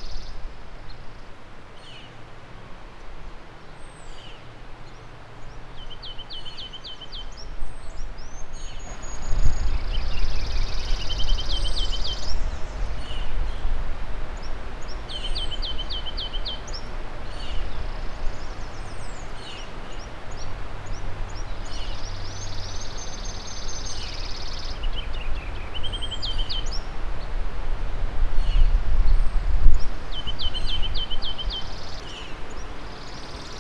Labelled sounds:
Ruby-crowned Kinglet (Corthylio calendula)
- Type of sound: song